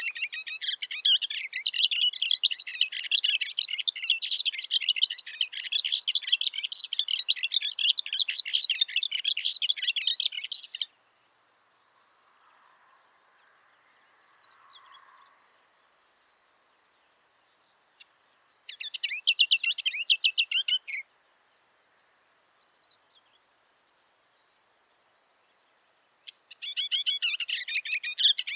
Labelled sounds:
Booted Warbler (Iduna caligata)
- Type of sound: song
- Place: Ilmatsalu, Tartu City, Tartu maakond, Estonia
- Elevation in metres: 50
- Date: 2021-06-02 09:30
- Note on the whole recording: Aggressive song. HPF NR. Same as in XC653632